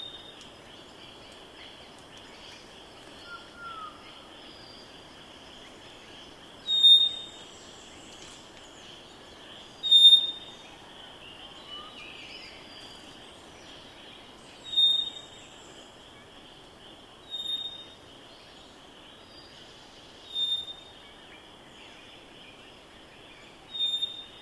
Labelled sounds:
White-vented Whistler (Pachycephala homeyeri)
- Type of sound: call